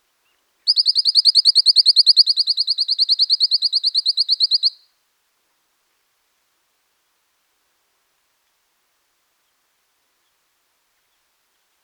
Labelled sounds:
Pleske's Ground Jay (Podoces pleskei)
- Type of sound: song